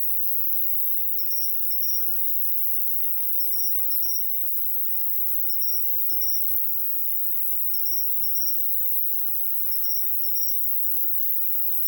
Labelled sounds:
Ruspolia lineosa
- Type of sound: calling song